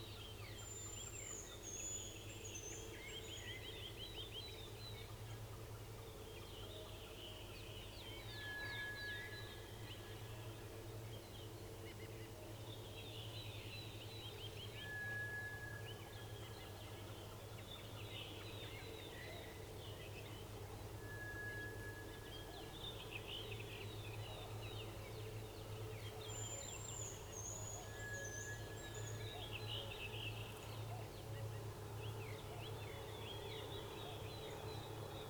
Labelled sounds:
Hazel Grouse (Tetrastes bonasia)
- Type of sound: song